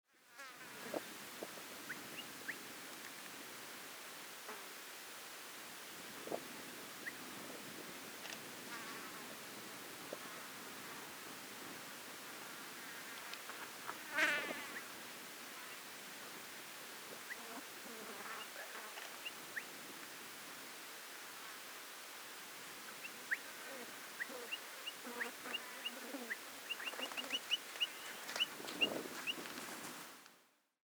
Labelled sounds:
Thick-billed Lark (Ramphocoris clotbey)
- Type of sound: call
- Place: Air Ouabelli, Morocco
- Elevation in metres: 444
- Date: 2014-03-07 16:30